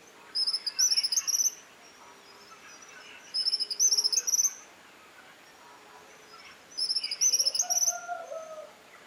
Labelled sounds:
Tropical Kingbird (Tyrannus melancholicus)
- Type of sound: song
- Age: adult
- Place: Cristianópolis, Fazenda Marco Polo - Goiás, Brazil
- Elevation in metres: 800
- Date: 2022-07-09 6:30